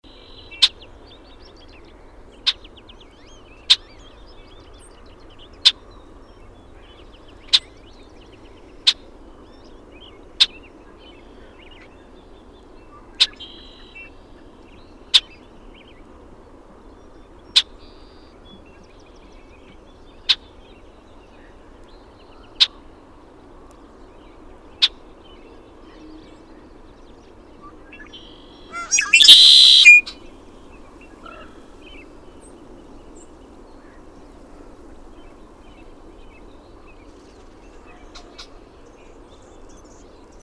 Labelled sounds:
Red-winged Blackbird (Agelaius phoeniceus)
- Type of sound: call, song
- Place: Island View Beach, Central Saanich, Vancouver Island, BC, Canada
- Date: 2013-03-30 09:43